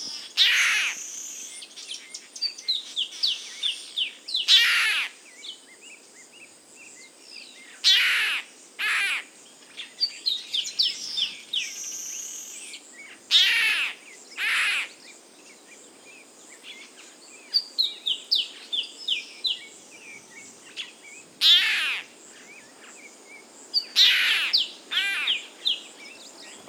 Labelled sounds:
Broad-billed Roller (Eurystomus glaucurus)
- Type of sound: call
- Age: adult
- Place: Coagri, Quinhámel, Biombo, Guinea-Bissau
- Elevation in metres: 10
- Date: 2023-06-21 09:00